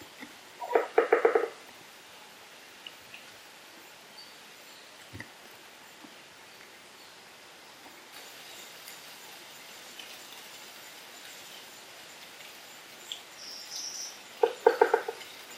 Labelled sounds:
Crimson-crested Woodpecker (Campephilus melanoleucos)
- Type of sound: drumming
- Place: Porto Franco, Maranhão Ecopousada Brasil, Brazil
- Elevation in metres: 280
- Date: 2022-12-01 9:49